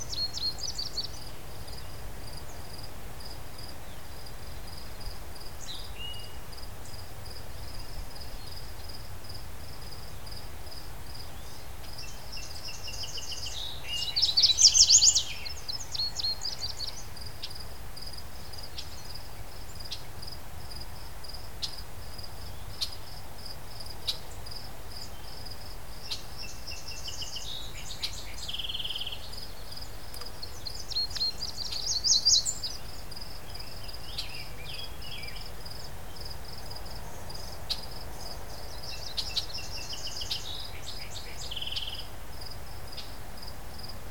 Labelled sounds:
Chestnut-sided Warbler (Setophaga pensylvanica)
- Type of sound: song